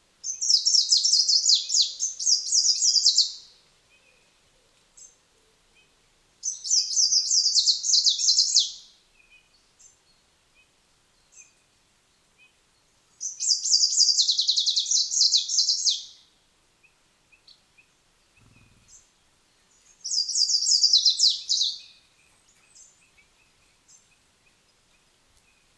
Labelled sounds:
Greenish Warbler (Phylloscopus trochiloides)
- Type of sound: song